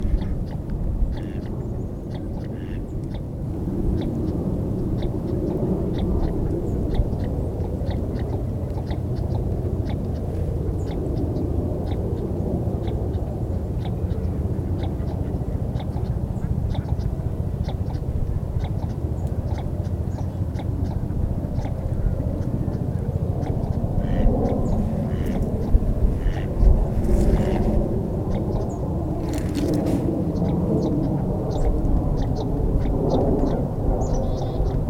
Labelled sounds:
Northern Shoveler (Spatula clypeata)
- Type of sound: call
- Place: Kearny, Bergen County, New Jersey, United States
- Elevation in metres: 0
- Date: 2021-01-01 08:00
- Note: Brackish Marsh